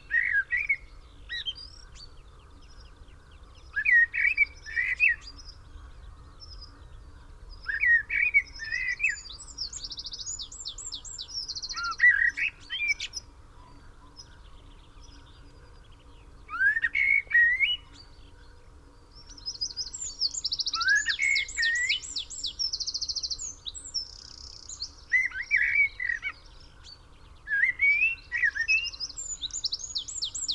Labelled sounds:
Common Blackbird (Turdus merula)
- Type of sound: song